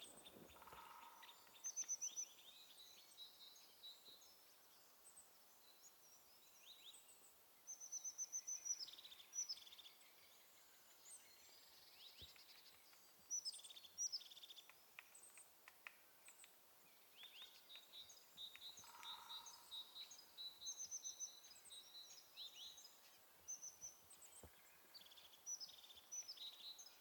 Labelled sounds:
European Crested Tit (Lophophanes cristatus)
- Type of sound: call, song
- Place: Noordlaarderbos (near Noordlaren), Groningen, Groningen, Netherlands
- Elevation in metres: 20
- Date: 2024-03-11 10:00